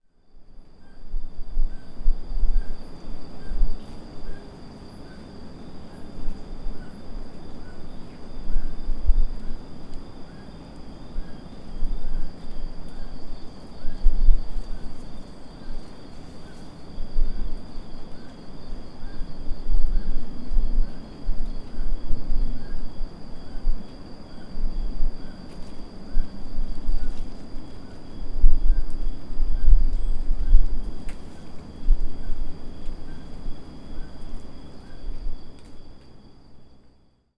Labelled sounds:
Highland Tinamou (Nothocercus bonapartei)
- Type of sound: song
- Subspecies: plumbeiceps
- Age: adult
- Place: Cóndor Mirador road, El Pangui, Zamora Chinchipe, Ecuador
- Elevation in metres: 1500
- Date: 2019-09-05 08:30